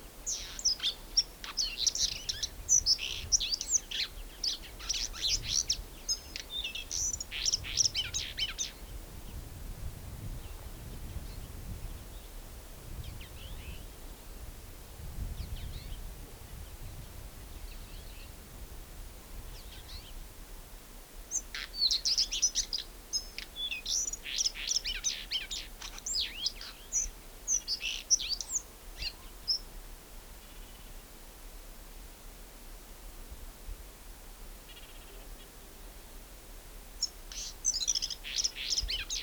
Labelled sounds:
Przevalski's Redstart (Phoenicurus alaschanicus)
- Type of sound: song